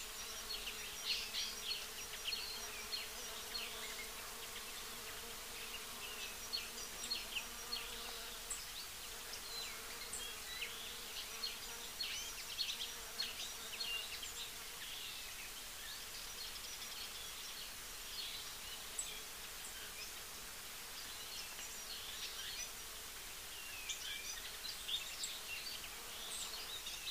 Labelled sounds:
Common Linnet (Linaria cannabina)